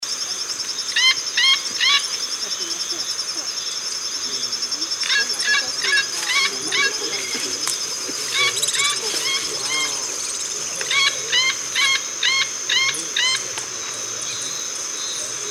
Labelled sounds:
Plate-billed Mountain Toucan (Andigena laminirostris)
- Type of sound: call
- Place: Pichincha: ridge between Río Mindo and Río Nambillo, 3 km SE Mindo, Ecuador
- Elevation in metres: 1450
- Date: 1993-11-12